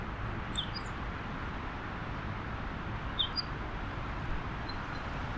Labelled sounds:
Woodlark (Lullula arborea)
- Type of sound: call
- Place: Trento (near Località Produttiva I), Autonomous Province of Trento, Trentino-South Tyrol, Italy
- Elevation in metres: 220
- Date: 2022-01-09 13:00